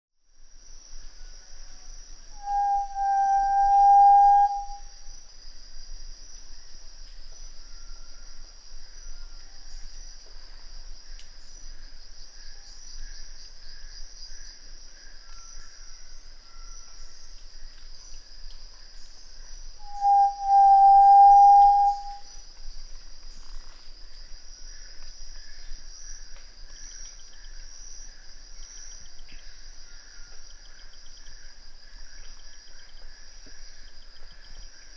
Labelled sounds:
Slaty-breasted Tinamou (Crypturellus boucardi)
- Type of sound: song
- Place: PN Yaxhá, Petén, Guatemala
- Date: 2024-02-20 18:00